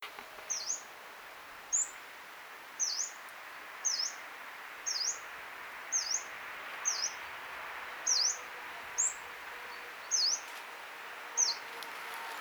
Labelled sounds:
Yellow-browed Warbler (Phylloscopus inornatus)
- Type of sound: call
- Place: Brugge, West-Vlaanderen, Vlaanderen, Belgium
- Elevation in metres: 0
- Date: 2019-10-23 16:00